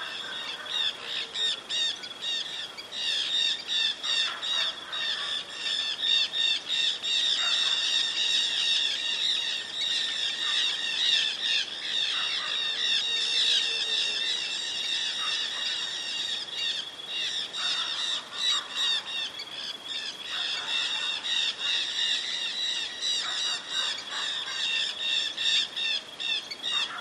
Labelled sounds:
Golden-capped Parakeet (Aratinga auricapillus)
- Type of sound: flight call